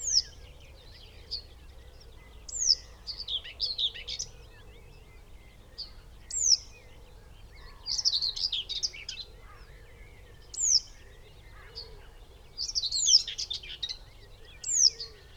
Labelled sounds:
Western Yellow Wagtail (Motacilla flava)